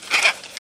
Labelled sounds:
Hooded Crow (Corvus cornix)
- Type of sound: subsong, Grunt
- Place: Berlin-Kreuzberg, Germany
- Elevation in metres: 40
- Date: 2022-10-21 08:08